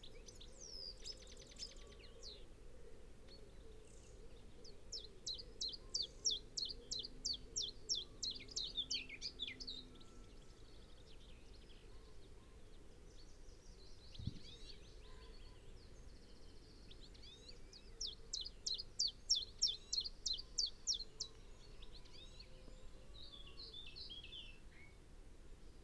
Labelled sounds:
Common Chiffchaff (Phylloscopus collybita)
- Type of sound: song